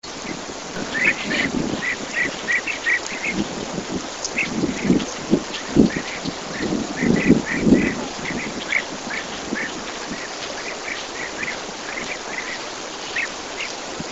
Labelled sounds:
European Bee-eater (Merops apiaster)
- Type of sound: flight call
- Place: Paradise Valley, Anti Atlas Mountains, Morocco
- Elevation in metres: 600
- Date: 2008-09-15